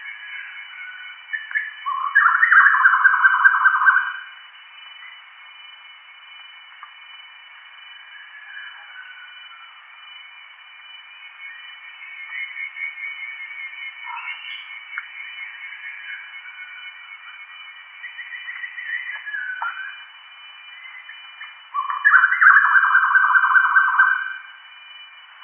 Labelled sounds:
White-crowned Shama (Copsychus stricklandii)